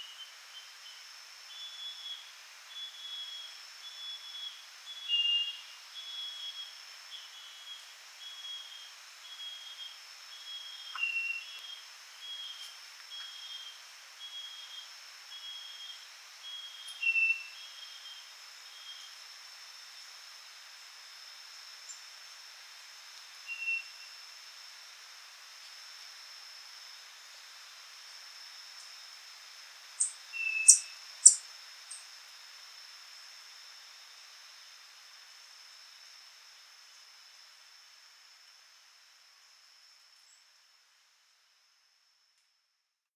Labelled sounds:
Southern Nightingale-Wren (Microcerculus marginatus)
- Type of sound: song